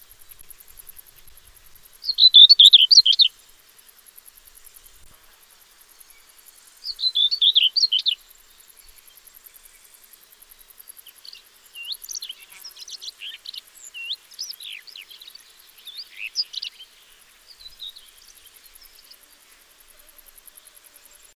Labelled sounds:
Common Whitethroat (Curruca communis)